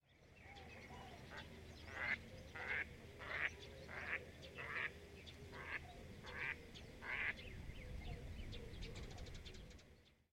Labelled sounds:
Eastern Spot-billed Duck (Anas zonorhyncha)
- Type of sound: flight call
- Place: Muraviovka Park, Russian Federation
- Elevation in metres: 120
- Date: 2016-05-09 08:19